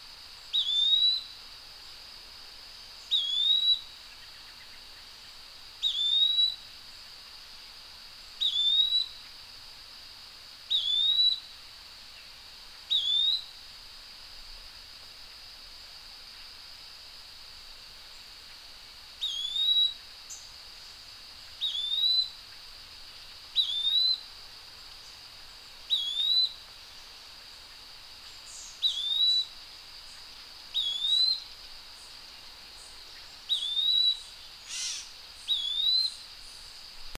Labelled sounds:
Eastern Wood Pewee (Contopus virens)
- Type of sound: song